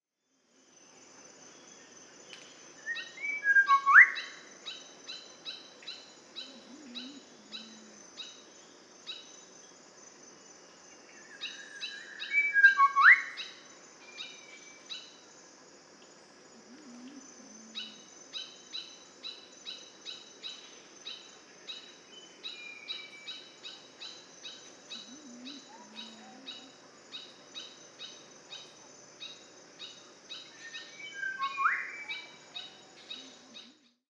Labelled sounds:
Arafura Shrikethrush (Colluricincla megarhyncha)
- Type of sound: song
- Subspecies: megarhyncha
- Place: near Marandan Weser, Batanta, Indonesia
- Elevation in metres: 30
- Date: 2019-08-24 08:00